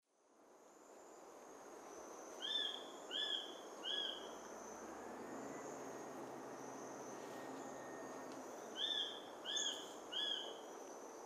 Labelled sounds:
Yellow-spotted Honeyeater (Meliphaga notata)
- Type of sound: call
- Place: Cape Tribulation, Queensland, Australia
- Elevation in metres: 20
- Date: 2015-08-16 06:00